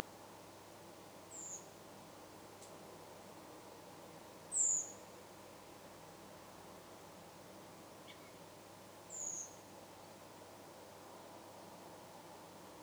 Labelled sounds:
Redwing (Turdus iliacus)
- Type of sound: call, flight call, nocturnal flight call
- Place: Résidence Bichat (near Châlons-en-Champagne), Marne, Grand Est, France
- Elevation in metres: 90
- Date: 2024-03-04 02:30